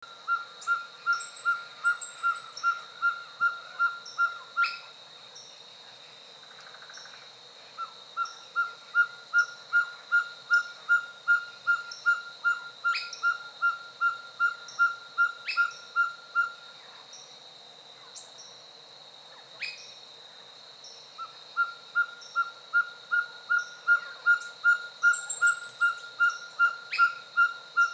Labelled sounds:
Grey-headed Tanager (Eucometis penicillata)
- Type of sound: song
- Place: Aquidauana, Aquidauana, Mato Grosso do Sul, Brazil
- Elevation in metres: 160
- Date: 2021-04-26 06:30